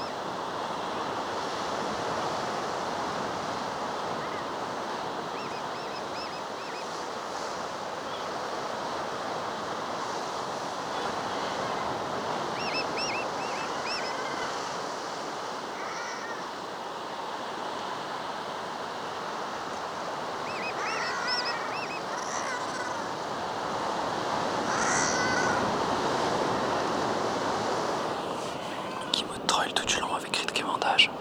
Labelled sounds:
Common Murre (Uria aalge)